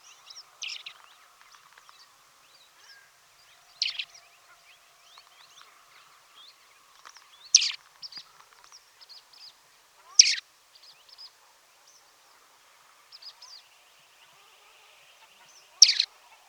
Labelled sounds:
Asian Short-toed Lark (Alaudala cheleensis)
- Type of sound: flight call
- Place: Durgun, Khovd, Mongolia
- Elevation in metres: 1200
- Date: 2022-09-03 09:00